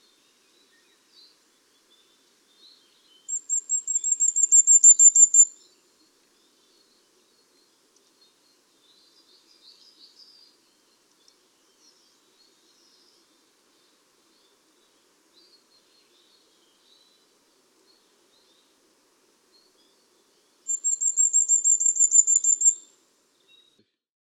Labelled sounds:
Common Firecrest (Regulus ignicapilla)
- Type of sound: song